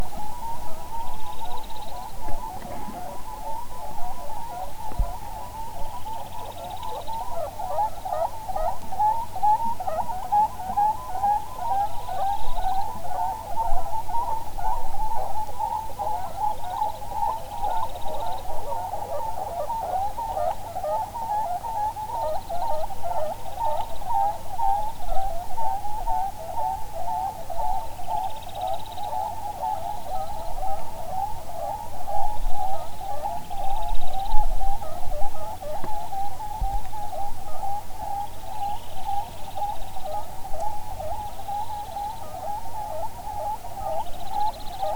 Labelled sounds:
Grey-breasted Seedsnipe (Thinocorus orbignyianus)
- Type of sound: song
- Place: Caracollo, La Paz, BO, Bolivia
- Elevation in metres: 3900
- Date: 2005-12-11 05:23
- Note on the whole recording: track T646. Habitat: Xerophytic puna gully. Weather: Clear, sunny. Distance to observer: 100?m. Id-ed by: Sight. Sex of main vocalizer: M. Number vocalizing: 2+